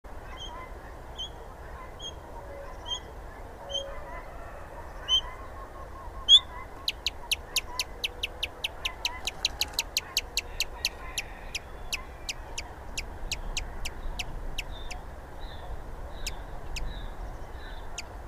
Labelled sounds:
Black-winged Kite (Elanus caeruleus)
- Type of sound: call, flight call
- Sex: female, male
- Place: espartinas, sevilla, andalucía, Spain
- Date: 2017-01-13